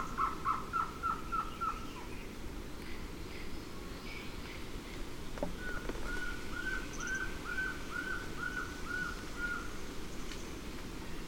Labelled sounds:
Surucua Trogon (Trogon surrucura)
- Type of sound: song